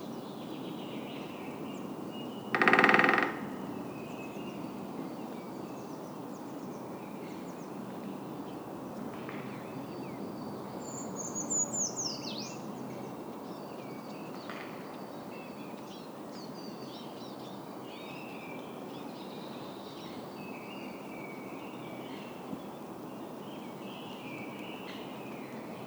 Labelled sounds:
Great Spotted Woodpecker (Dendrocopos major)